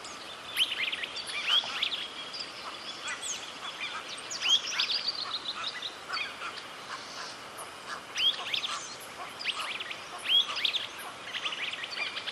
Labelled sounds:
Western Cattle Egret (Bubulcus ibis)
- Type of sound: call
- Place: Salvador do Sul, Rio Grande do Sul, Brazil
- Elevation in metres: 500
- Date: 2013-03-28 17:00